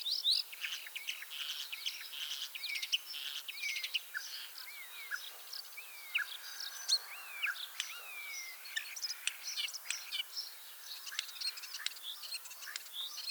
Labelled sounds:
Common Starling (Sturnus vulgaris)